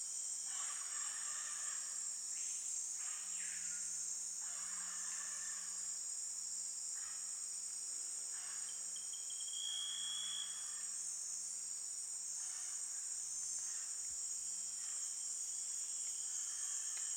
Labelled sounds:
Black-bellied Cuckoo (Piaya melanogaster)
- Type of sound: song